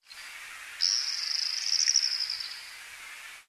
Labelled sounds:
White-tipped Swift (Aeronautes montivagus)
- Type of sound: call
- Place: Abra Patricia road, San Martín, Peru
- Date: 2008-01-04 13:00
- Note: ID certainty 100%. (Archiv. tape 526 side A track 39 seq. A)